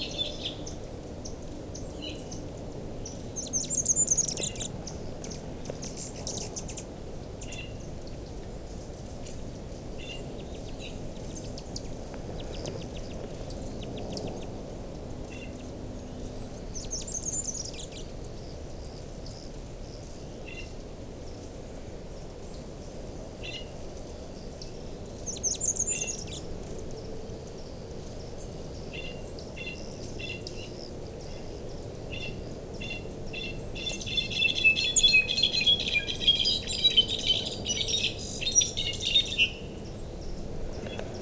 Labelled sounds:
Brown-backed Solitaire (Myadestes occidentalis)
- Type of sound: song